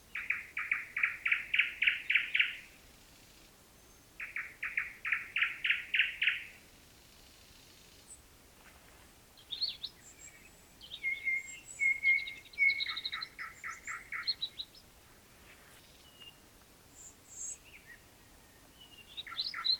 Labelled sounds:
Thrush Nightingale (Luscinia luscinia)
- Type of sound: song
- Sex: male
- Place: Rätsepa, Põhja-Pärnumaa Rural Municipality, Pärnu maakond, Estonia
- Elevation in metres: 4
- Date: 2020-05-21 00:30
- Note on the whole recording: Song was unique, it liked to make the "trrrrrrrrrr" go very loud :D. Audio amplified and cleared from noise and sounds i made